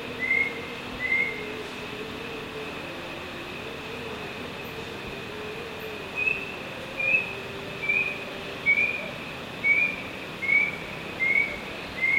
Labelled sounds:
Rusty-breasted Cuckoo (Cacomantis sepulcralis)
- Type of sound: song